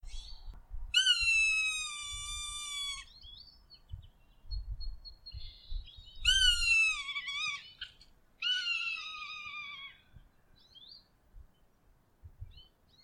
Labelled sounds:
Swainson's Hawk (Buteo swainsoni)
- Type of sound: call
- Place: Babel Slough, Yolo County, California, United States
- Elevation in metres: 10
- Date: 2017-05-06 08:00
- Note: perched, then flying off while calling